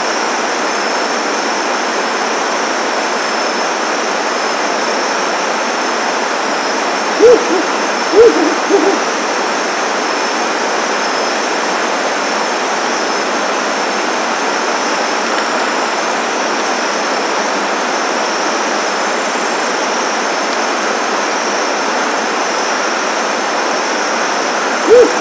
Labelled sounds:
African Wood Owl (Strix woodfordii)
- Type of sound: song